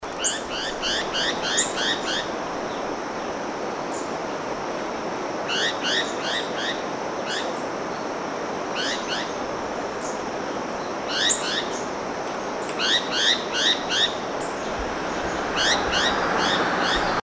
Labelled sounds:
Striated Laughingthrush (Grammatoptila striata)
- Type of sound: call
- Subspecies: sikkimensis
- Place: Wangdue Valley, Bhutan
- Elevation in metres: 1800
- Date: 2012-11-08 10:30
- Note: Several birds moving through understory